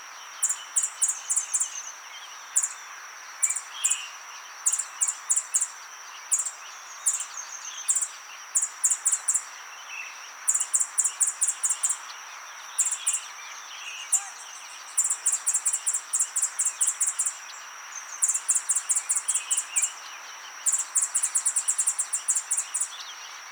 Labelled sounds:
Red Fody (Foudia madagascariensis)
- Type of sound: song